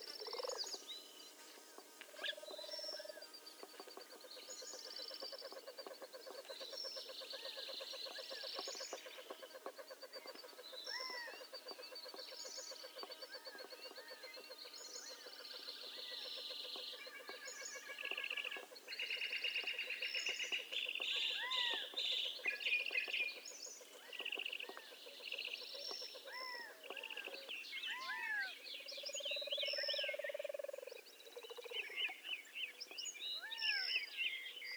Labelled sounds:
Lesser Nighthawk (Chordeiles acutipennis)